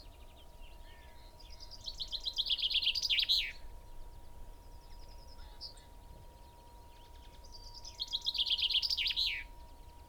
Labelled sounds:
Common Chaffinch (Fringilla coelebs)
- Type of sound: song